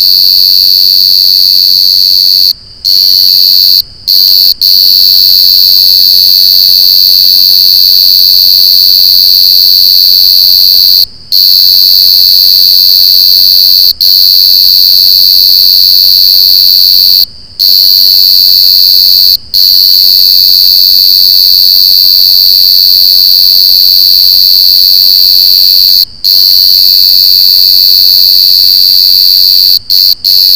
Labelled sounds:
Gymnogryllus angustus
- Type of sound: calling song
- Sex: male
- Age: adult
- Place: Java, West Java, Bogor, Kebun Raya, Indonesia
- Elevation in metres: 250
- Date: 1995-02-25 17:00
- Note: Filename: 2463_2gy.wav; light: dawn; tape no.: D29; filter: cut below 500 Hz; in Erdloch mit Trichter; anderes m Bel